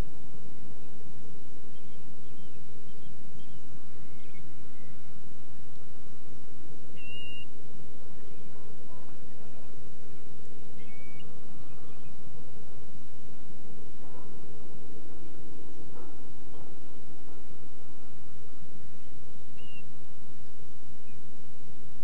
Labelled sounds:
European Golden Plover (Pluvialis apricaria)
- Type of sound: nocturnal flight call